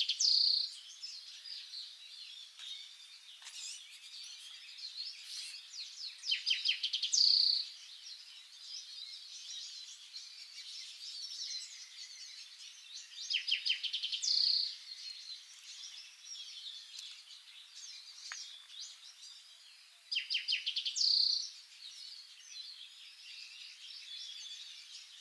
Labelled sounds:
Spotted Towhee (Pipilo maculatus)
- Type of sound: song